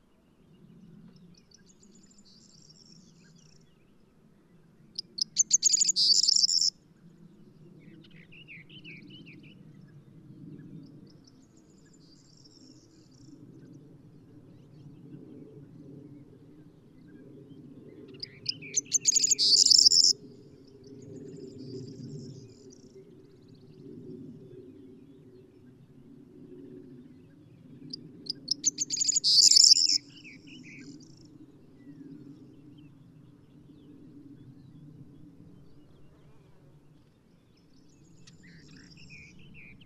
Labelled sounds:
Corn Bunting (Emberiza calandra)
- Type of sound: song